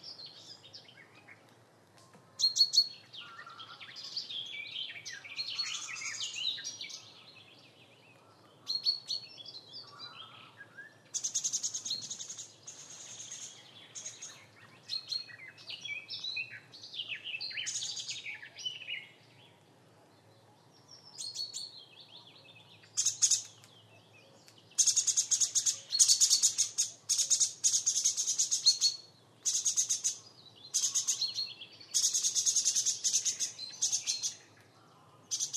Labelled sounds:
Song Thrush (Turdus philomelos)
- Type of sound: alarm call